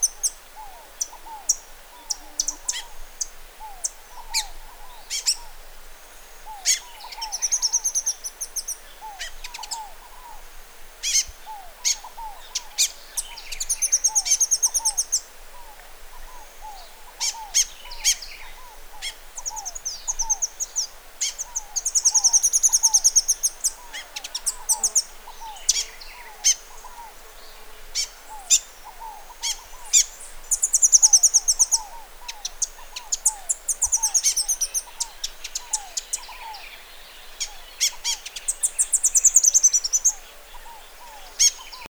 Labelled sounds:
Guira Tanager (Hemithraupis guira)
- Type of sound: canto